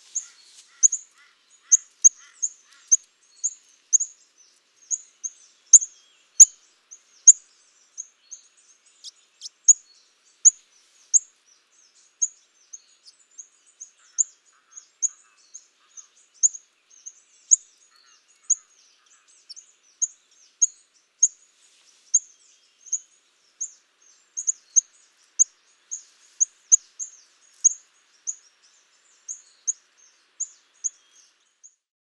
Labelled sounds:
Ashy-throated Warbler (Phylloscopus maculipennis)
- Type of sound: call